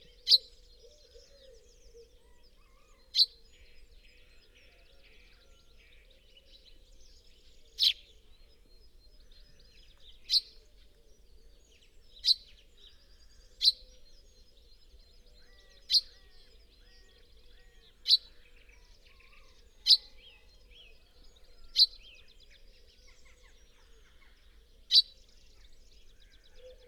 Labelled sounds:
Eurasian Tree Sparrow (Passer montanus)
- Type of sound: call